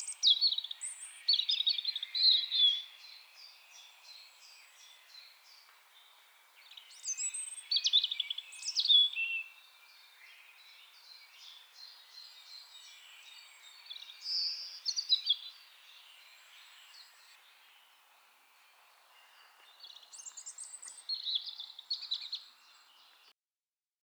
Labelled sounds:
European Robin (Erithacus rubecula)
- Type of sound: song